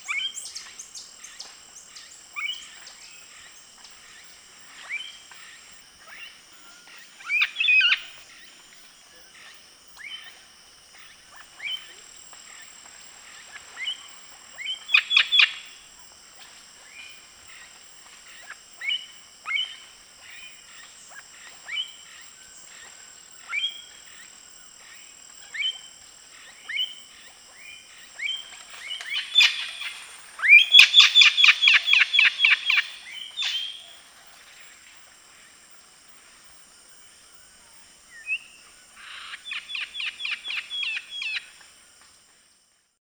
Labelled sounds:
Red-fan Parrot (Deroptyus accipitrinus)
- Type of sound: call